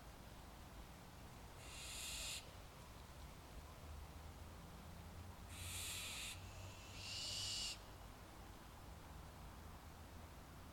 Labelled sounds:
Western Barn Owl (Tyto alba)
- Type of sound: begging call